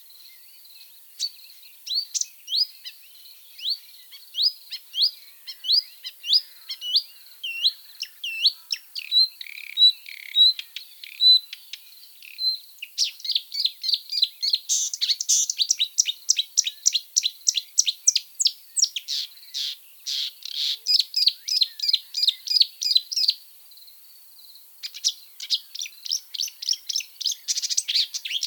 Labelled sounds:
Marsh Warbler (Acrocephalus palustris)
- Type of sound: song